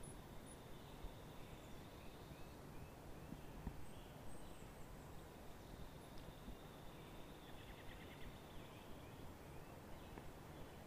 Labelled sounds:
Tufted Titmouse (Baeolophus bicolor)
- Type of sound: call